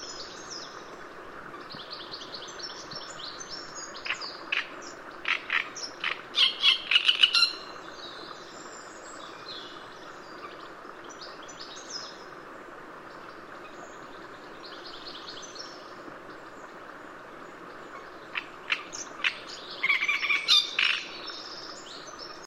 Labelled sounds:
Great Reed Warbler (Acrocephalus arundinaceus)
- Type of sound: song